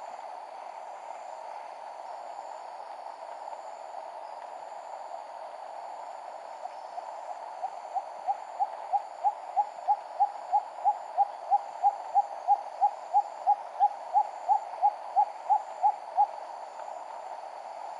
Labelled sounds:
Little Cuckoo-Dove (Macropygia ruficeps)
- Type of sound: song